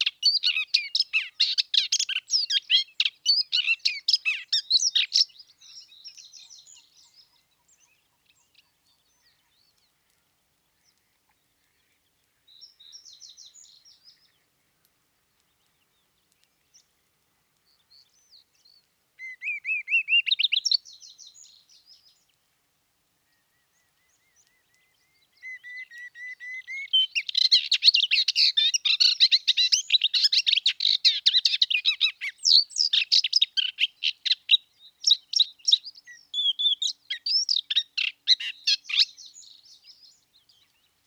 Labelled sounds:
Moustached Warbler (Acrocephalus melanopogon)
- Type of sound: song